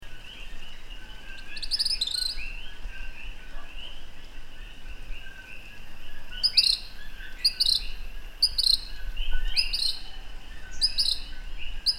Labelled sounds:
Grey Kingbird (Tyrannus dominicensis)
- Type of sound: song
- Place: Ceiba Country Inn, Ceiba, Saco, Puerto Rico
- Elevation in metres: 150
- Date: 2014-03-06 18:25
- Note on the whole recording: Singing at dusk around parking area of lodge. Habitat is humid tropical forest surrounding sparse residential area in foothills